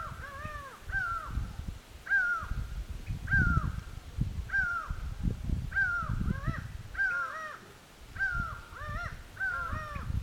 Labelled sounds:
Laughing Falcon (Herpetotheres cachinnans)